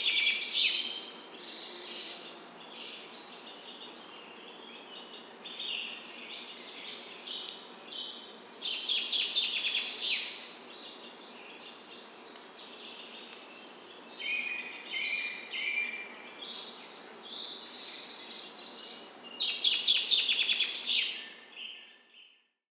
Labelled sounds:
Common Chaffinch (Fringilla coelebs)
- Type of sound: song